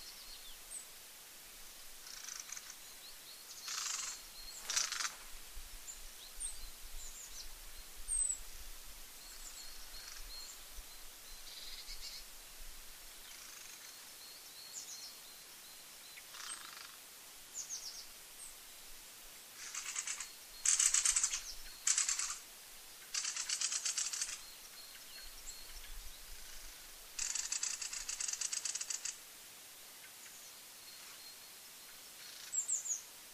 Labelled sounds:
Mistle Thrush (Turdus viscivorus)